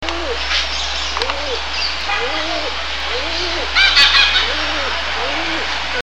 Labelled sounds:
Rock Dove (Columba livia)
- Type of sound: song
- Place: Parque Treze de Maio, Recife, Pernambuco, Brazil
- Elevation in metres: 0
- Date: 2007-01-25 13:10
- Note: Under roof of public bathroom